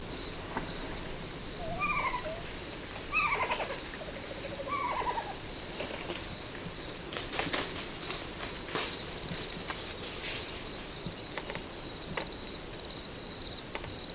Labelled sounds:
Western Screech Owl (Megascops kennicottii)
- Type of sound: call
- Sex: female, male
- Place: Rubio Canyoon, Altadena, San Gabriel Mountains, Los Angeles County, California, United States
- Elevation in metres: 550
- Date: 2016-04-27 20:15
- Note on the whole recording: Female western screech owl solicitation calls and possible sounds of mating. Loud calls by a common poorwill are also audible. Recorded deep in a dry canyon with white alders, canyon live oak, bigleaf maple, and chaparral. Equipment: Sony PCM-M10, Sennheiser ME62, and a Telinga 22 inch dish. Modifications to the file: cropped